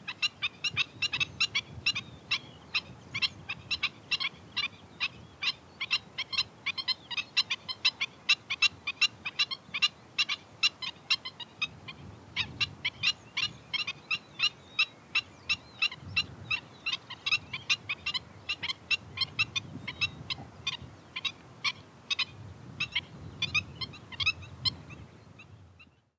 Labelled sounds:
Black-winged Stilt (Himantopus himantopus)